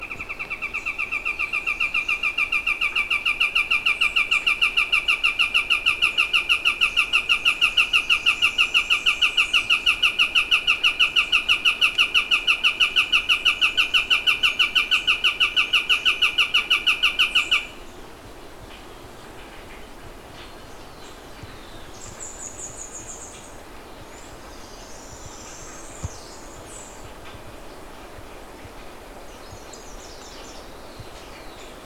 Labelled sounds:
Narino Tapaculo (Scytalopus vicinior)
- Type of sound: song
- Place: Paz de las Aves, Pichincha, Ecuador
- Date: 2006-02-24 08:00
- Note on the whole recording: ID certainty 100%. (Archiv. tape 194 side B track 26 seq. A)